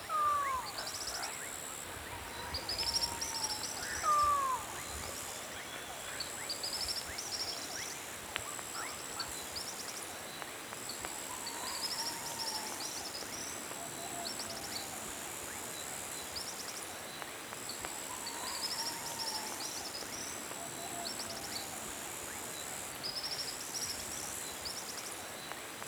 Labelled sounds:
Collared Forest Falcon (Micrastur semitorquatus)
- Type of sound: song